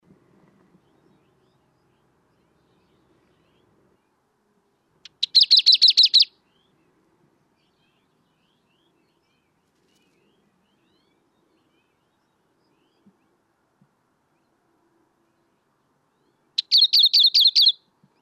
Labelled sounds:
Sulphur-bellied Warbler (Phylloscopus griseolus)
- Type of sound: song
- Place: Tacheng Diqu, Xinjiang Weiwuerzizhiqu, China
- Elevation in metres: 1100
- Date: 2016-05-16 12:00